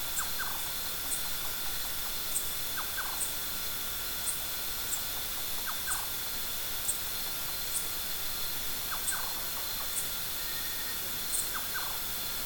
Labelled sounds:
Philippine Nightjar (Caprimulgus manillensis)
- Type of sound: call